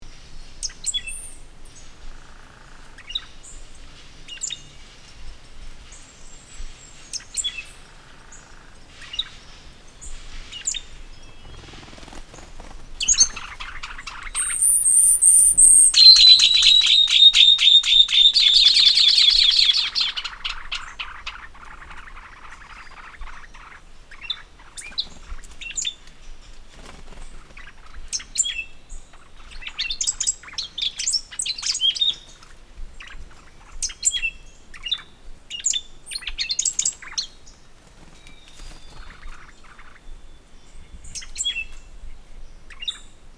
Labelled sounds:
Large-footed Finch (Pezopetes capitalis)
- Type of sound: call, song
- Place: Sendero Los Quetzales, Chiriqui Province, Panama
- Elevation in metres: 2350
- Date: 2009-03-21 17:50
- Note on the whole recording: song from male, and cascade calls from the pair whenever they flew into the same bush at 0:15, 1:50, and 2:20